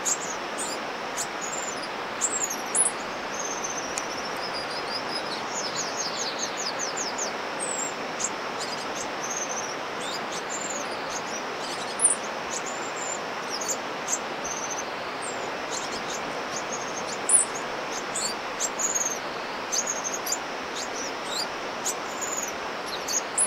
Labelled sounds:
Black-throated Sunbird (Aethopyga saturata)